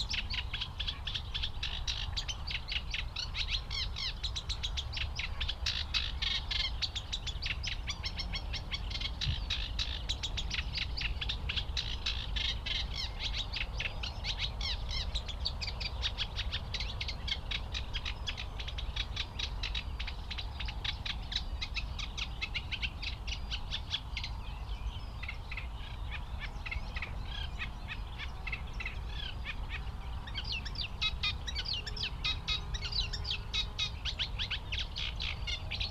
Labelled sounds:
Eurasian Reed Warbler (Acrocephalus scirpaceus)
- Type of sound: song